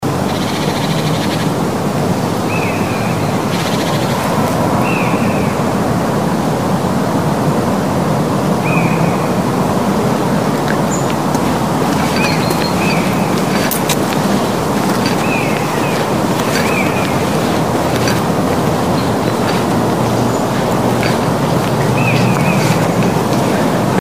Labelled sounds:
Common Buzzard (Buteo buteo)
- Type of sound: flight call
- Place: Biryulevo Vostochnoye (near Moskva), Moskva, Moscow, Russian Federation
- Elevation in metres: 180
- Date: 2018-08-10 11:00